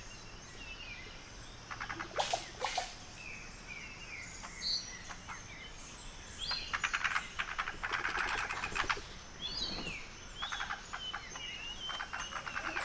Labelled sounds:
Chestnut-headed Oropendola (Psarocolius wagleri)